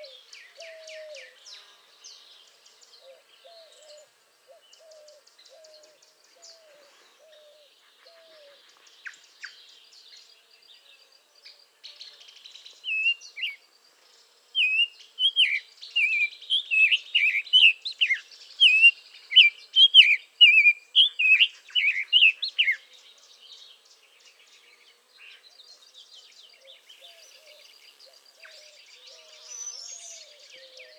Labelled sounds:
Summer Tanager (Piranga rubra)
- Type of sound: song